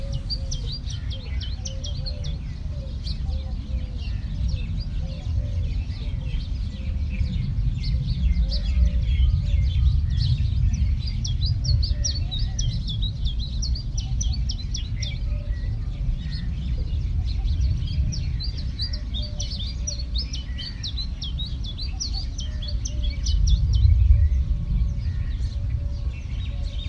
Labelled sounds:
Common Chiffchaff (Phylloscopus collybita)
- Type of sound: song
- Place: Al Mamzar Park, Dubai, United Arab Emirates
- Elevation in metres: 10
- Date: 2018-02-27 08:30
- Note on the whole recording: Recorded with iPhone 6 and sound amplified & noise reduction applied using Audacity. Bird responded to playback of tristis Chiffchaff with agitated wing-fluttering display. Plumage characteristics very tristis-like, though ear coverts not noticeably warm-toned